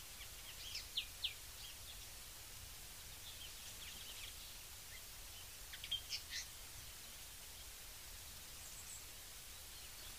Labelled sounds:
Common Linnet (Linaria cannabina)